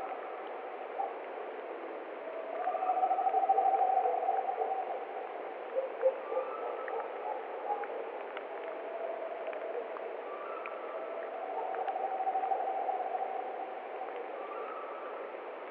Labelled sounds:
Tawny Owl (Strix aluco)
- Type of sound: call